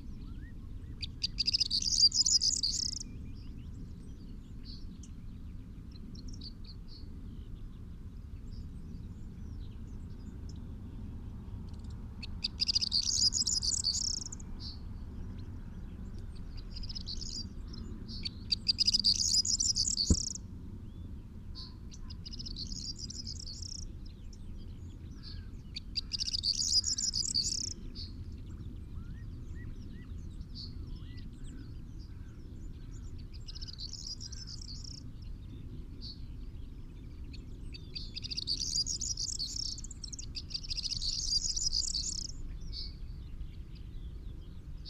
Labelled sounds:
Corn Bunting (Emberiza calandra)
- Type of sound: song